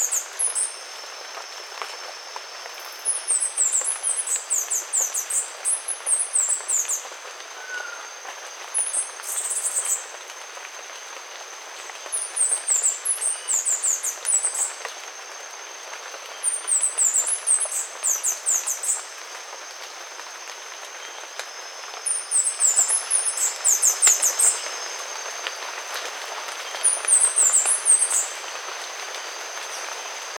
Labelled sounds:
Band-tailed Barbthroat (Threnetes ruckeri)
- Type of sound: song